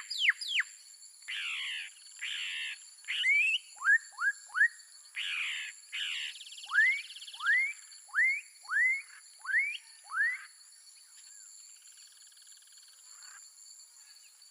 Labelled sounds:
Black-capped Donacobius (Donacobius atricapilla)